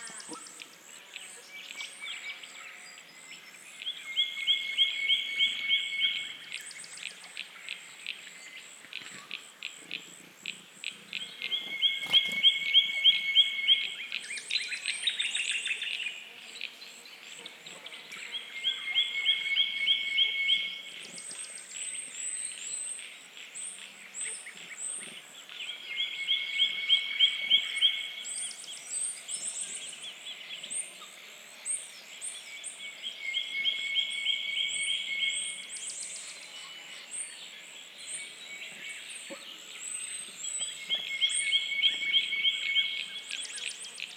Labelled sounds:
Spotted Quail-thrush (Cinclosoma punctatum)